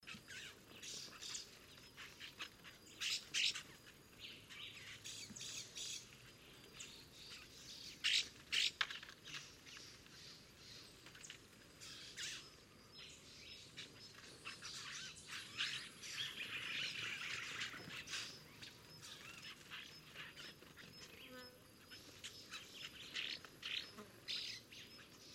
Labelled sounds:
Palmchat (Dulus dominicus)
- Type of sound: call
- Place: Cachote, Barahona, Dominican Republic
- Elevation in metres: 1200
- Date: 2016-03-17 14:30
- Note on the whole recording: birds calling around nest